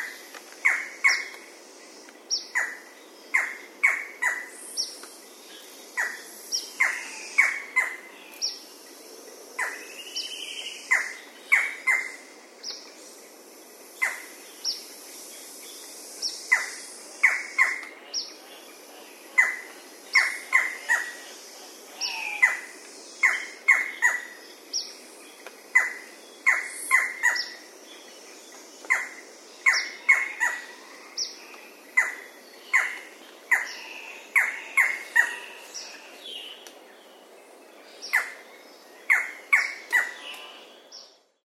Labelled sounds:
Barred Forest Falcon (Micrastur ruficollis)
- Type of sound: call